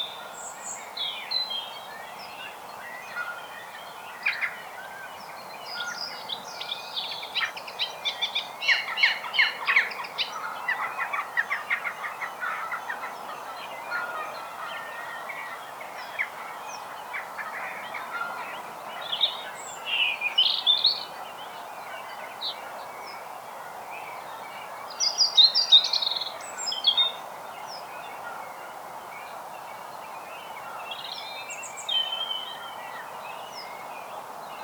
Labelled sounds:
Common Reed Bunting (Emberiza schoeniclus)
- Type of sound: call